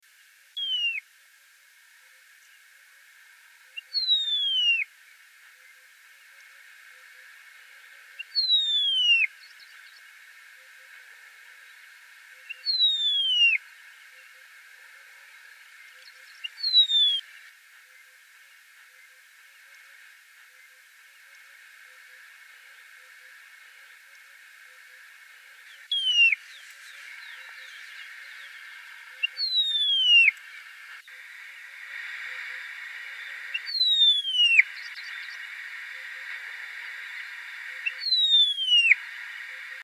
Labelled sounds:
Eastern Long-billed Lark (Certhilauda semitorquata)
- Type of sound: song
- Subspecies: semitorquata
- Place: Wakkerstroom "Lark Loop", Pixley Ka Seme Local Municipality, Eastvaal District Council, Mpumalanga, South Africa
- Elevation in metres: 1900
- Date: 2019-11-02 10:13